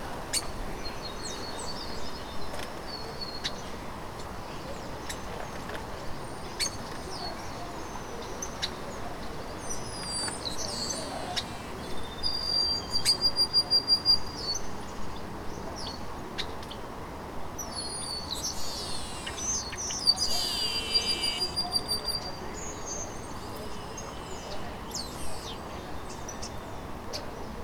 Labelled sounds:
Chestnut-capped Blackbird (Chrysomus ruficapillus)